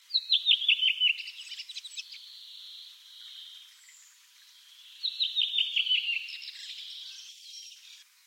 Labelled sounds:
Redwing (Turdus iliacus)
- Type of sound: dialect, song
- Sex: male
- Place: Bardu, Troms, Norway
- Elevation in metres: 100
- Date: 2014-05-30 06:00